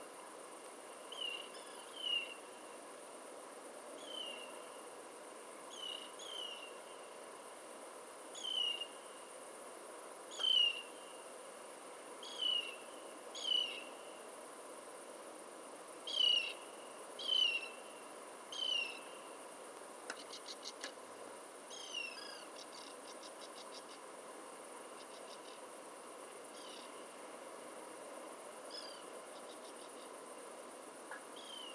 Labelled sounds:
Arctic Tern (Sterna paradisaea)
- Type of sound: nocturnal flight call